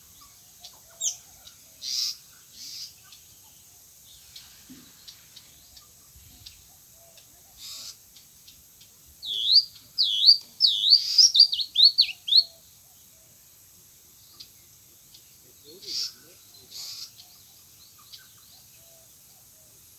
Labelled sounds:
Broad-billed Flycatcher (Myiagra ruficollis)
- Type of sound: song